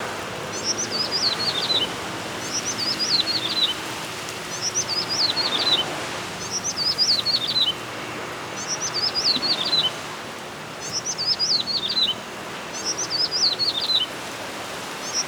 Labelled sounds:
Yellow-bellied Prinia (Prinia flaviventris)
- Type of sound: song
- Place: Qingbi Village, Beigan, Matzu, Taiwan
- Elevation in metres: 30
- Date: 2018-05-25 17:17
- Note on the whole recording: Tascam DR100 MKIII + Rode NTG3 About 5m away